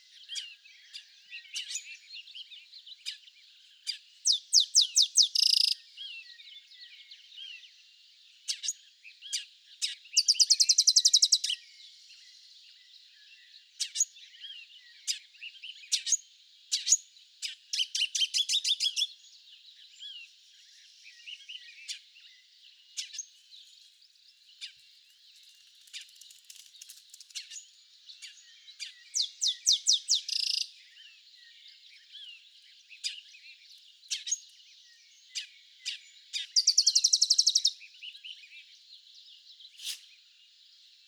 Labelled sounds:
White-throated Towhee (Melozone albicollis)
- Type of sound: song